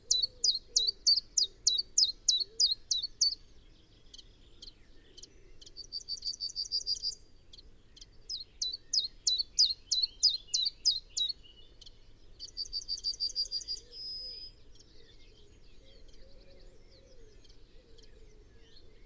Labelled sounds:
Common Chiffchaff (Phylloscopus collybita)
- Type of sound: call